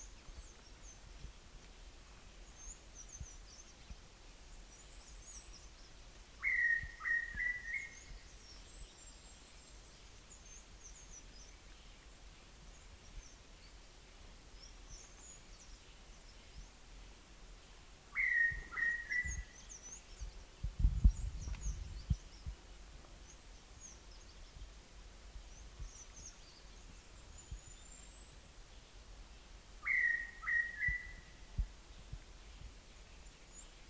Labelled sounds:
Brown Tinamou (Crypturellus obsoletus)